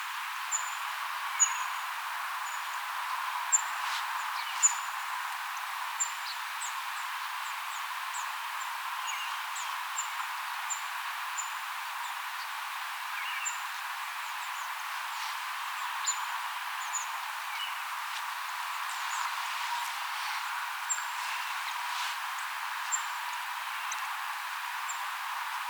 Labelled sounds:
Olive-backed Pipit (Anthus hodgsoni)
- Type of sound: call
- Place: Baikal Ringing Station, Tankhoy, Irkutsk, Russian Federation
- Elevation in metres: 440
- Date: 2018-05-23 07:39